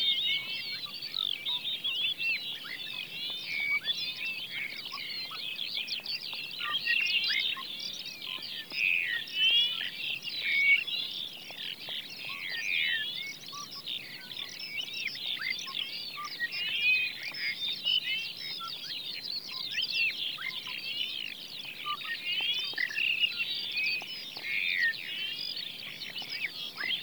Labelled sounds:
Dupont's Lark (Chersophilus duponti)